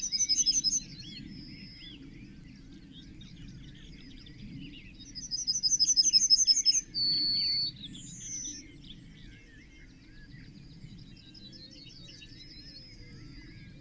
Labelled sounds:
Yellowhammer (Emberiza citrinella)